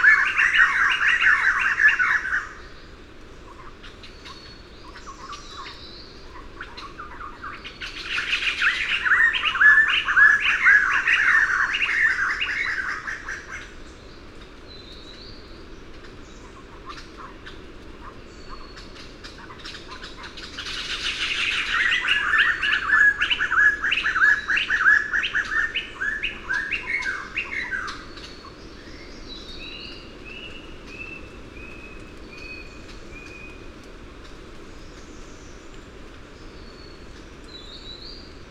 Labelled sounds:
Black-hooded Laughingthrush (Garrulax milleti)